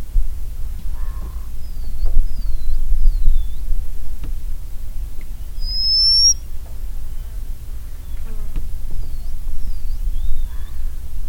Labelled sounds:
Short-clawed Lark (Certhilauda chuana)
- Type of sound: call